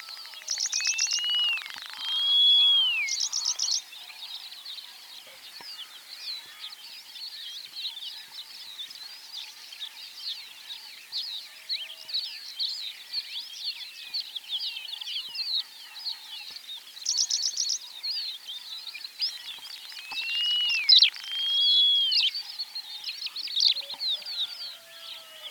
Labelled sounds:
Cape Clapper Lark (Mirafra apiata)
- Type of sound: song